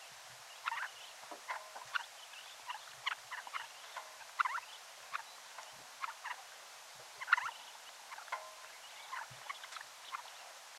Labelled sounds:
Chestnut-naped Spurfowl (Pternistis castaneicollis)